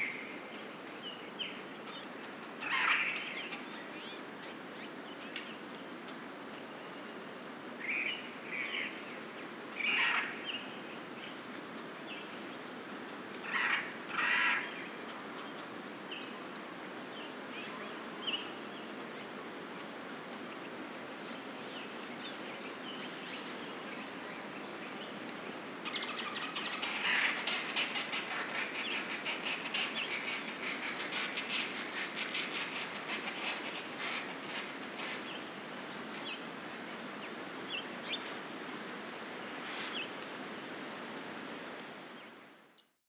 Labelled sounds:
White-browed Babbler (Pomatostomus superciliosus)
- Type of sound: call